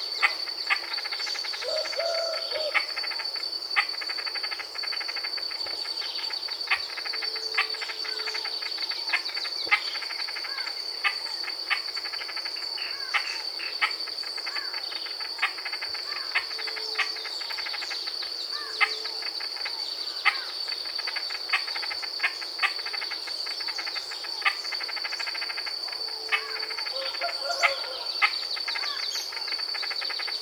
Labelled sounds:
Henna-capped Foliage-gleaner (Clibanornis rectirostris)